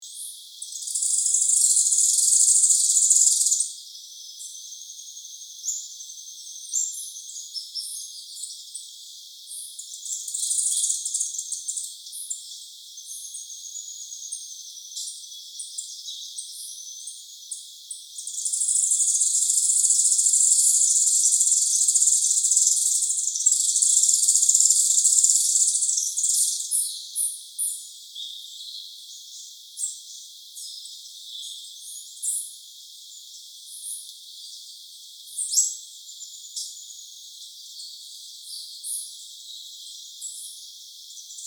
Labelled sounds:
Equatorial Greytail (Xenerpestes singularis)
- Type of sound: song
- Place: Parque Nacional Podocarpus, sector Rio Bombuscaro, Zamora-Chinchipe, Ecuador
- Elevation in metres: 1000
- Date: 2007-12-21 11:45